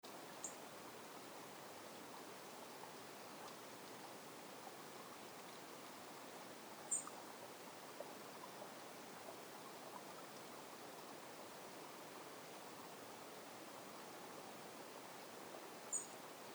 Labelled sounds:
European Robin (Erithacus rubecula)
- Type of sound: call
- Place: Bobingen / Schwettinger -in Bayern, Germany
- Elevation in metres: 516
- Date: 2018-11-10